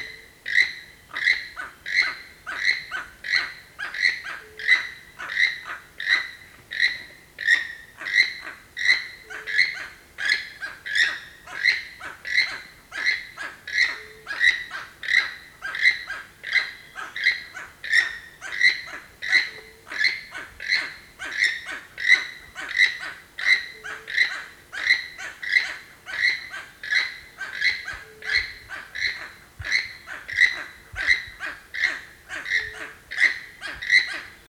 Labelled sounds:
Keel-billed Toucan (Ramphastos sulfuratus)
- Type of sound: song